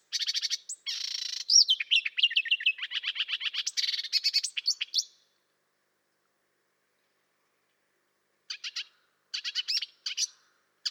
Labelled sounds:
Marsh Warbler (Acrocephalus palustris)
- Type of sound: song